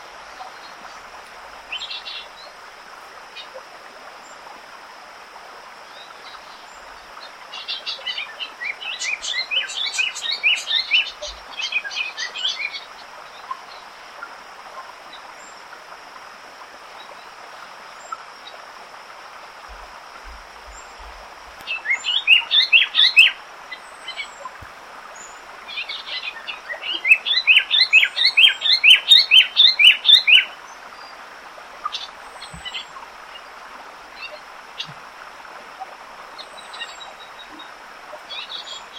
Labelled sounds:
Brown Tit-Babbler (Macronus striaticeps)
- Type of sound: call
- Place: Mount Kitanglad, Mindanao, Philippines
- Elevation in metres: 2500
- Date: 2015-01-21 09:00